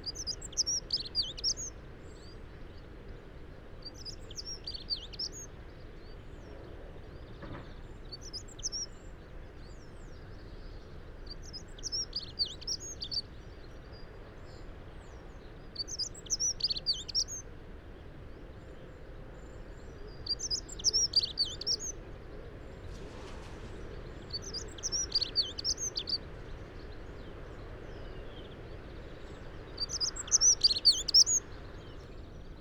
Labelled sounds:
Dunnock (Prunella modularis)
- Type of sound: song